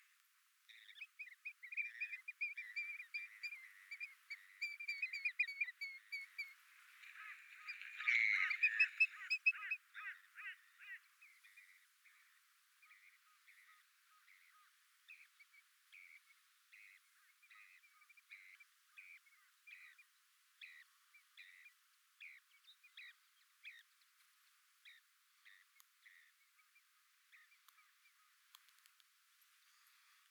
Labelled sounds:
Eurasian Dotterel (Charadrius morinellus)
- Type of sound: call, flight call
- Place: Oosterend Terschelling, Terschelling, Friesland, Netherlands
- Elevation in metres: 0
- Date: 2016-09-18 09:55
- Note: Recorded from about 5 metres distance, some background noise